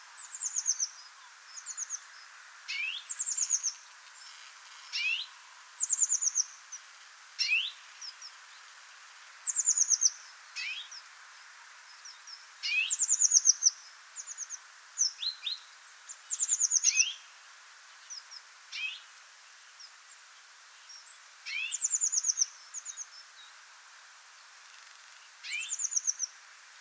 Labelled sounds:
Eurasian Blue Tit (Cyanistes caeruleus)
- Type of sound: call
- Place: Straumsbukta SNI, Norway
- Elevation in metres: 10
- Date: 2015-02-17 06:00